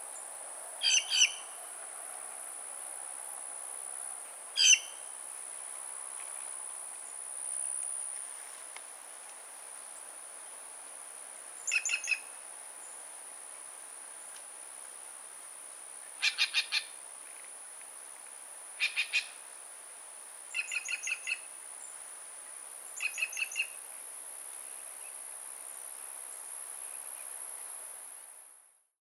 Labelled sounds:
Green Jay (Cyanocorax luxuosus)
- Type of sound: call